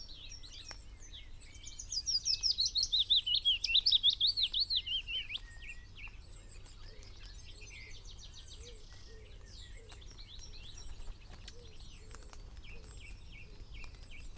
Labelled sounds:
Willow Warbler (Phylloscopus trochilus)
- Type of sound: song
- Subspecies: trochilus
- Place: Ryedale District (near Weaverthorpe), North Yorkshire, England, United Kingdom
- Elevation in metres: 90
- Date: 2020-06-17 06:44